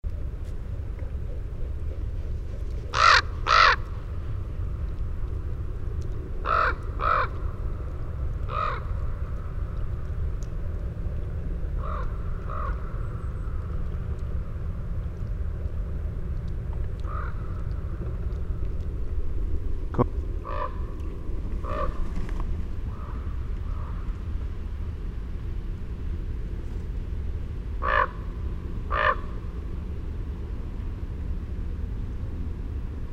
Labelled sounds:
Northern Raven (Corvus corax)
- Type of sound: call
- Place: Burgoyne Bay Park, Saltspring Island, BC, Canada
- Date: 2013-02-09 09:45